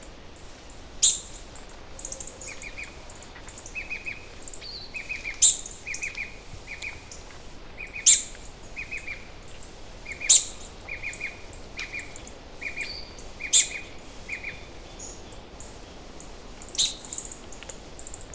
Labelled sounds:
Golden-crowned Warbler (Basileuterus culicivorus)
- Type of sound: call
- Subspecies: azarae
- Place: Itapoá - Volta Velha, Santa Catarina, Brazil
- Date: 2004-08-09 07:30
- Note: ID certainty 100%. (Archiv. tape 333 side A track 39 seq. B)